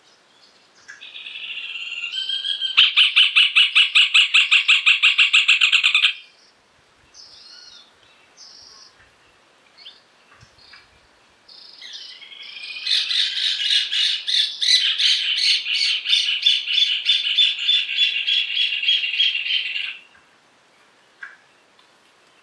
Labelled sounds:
Rufous Hornero (Furnarius rufus)
- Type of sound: song
- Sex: female, male
- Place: Reserva do Setor Sítio de Recreio Caraíbas-Goiânia, Goiás, Brazil
- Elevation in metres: 750
- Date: 2019-08-08 15:00